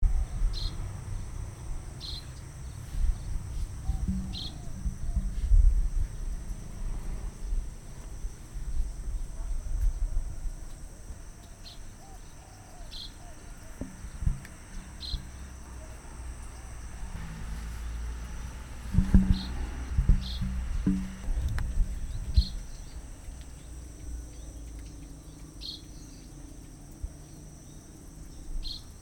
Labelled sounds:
Javan Munia (Lonchura leucogastroides)
- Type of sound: call
- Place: Ubud Br Sakti Bintang Pari, Bali, Indonesia
- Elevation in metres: 260
- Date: 2013-10-04 08:00
- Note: In a frangipanee tree beside me in a garden near a ricefield, calling another one nearby (a couple probably)